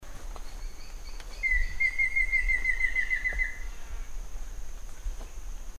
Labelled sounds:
Mayan Antthrush (Formicarius moniliger)
- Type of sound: song
- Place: Chan Chich lodge, Belize
- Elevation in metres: 140
- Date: 2019-03-06 07:49